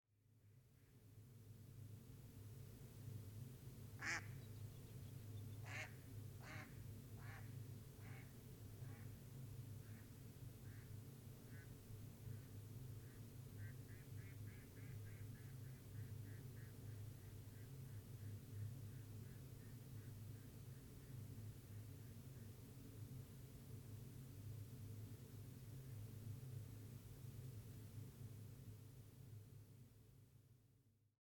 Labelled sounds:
Mallard (Anas platyrhynchos)
- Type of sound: nocturnal flight call
- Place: Rùm, Highland Council, Scotland, United Kingdom
- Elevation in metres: 10
- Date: 2023-11-28 20:14
- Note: Flyover is a wild bird but background could be domestic birds